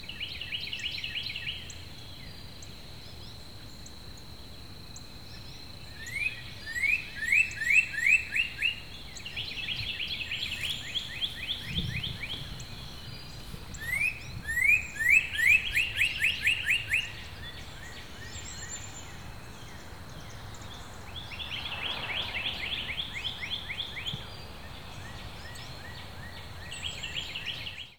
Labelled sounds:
Northern Cardinal (Cardinalis cardinalis)